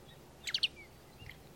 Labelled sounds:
Short-billed Dowitcher (Limnodromus griseus)
- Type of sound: call, flight call
- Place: Charlestown Breachway, Charlestown, Washington County, Rhode Island, United States
- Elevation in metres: 0
- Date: 2015-07-11 12:00
- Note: Recorded with Canon EOS Rebel T3i built-in mic. Filtered for noise and slightly amplified with Audacity. Habitat: Tidal mudflats. Saltwater. Behavior: Feeding for several minutes, then flew off and immediately gave this call. Plumage: Appeared to be of the "griseus" race but not entirely certain. 80 F, clear sunny summer day